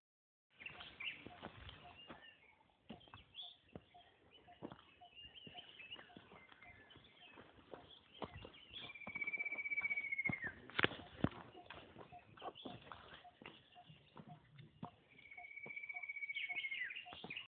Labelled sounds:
Common Iora (Aegithina tiphia)
- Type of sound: call
- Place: Melur Slope R.F., Coimbatore, Tamil Nadu, India
- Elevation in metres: 480
- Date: 2017-05-17 08:00